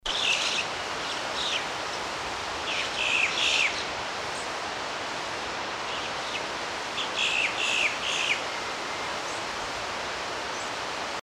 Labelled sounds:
Hooded Cuckooshrike (Coracina longicauda)
- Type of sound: call, calls
- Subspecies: grisea
- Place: "Ambua Lodge" area, Southern Highlands Province, Papua New Guinea
- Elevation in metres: 2080
- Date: 1999-08-04 12:30